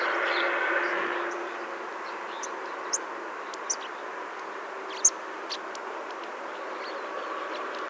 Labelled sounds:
Corn Bunting (Emberiza calandra)
- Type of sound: flight call
- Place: Siyazan, Azerbaijan
- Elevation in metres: -30
- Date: 2017-10-09 12:00